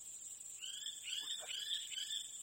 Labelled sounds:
Rufous Woodpecker (Micropternus brachyurus)
- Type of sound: call
- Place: Klias Forest Reserve, Sabah, Borneo, Malaysia
- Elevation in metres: 30
- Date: 2015-03-31 10:30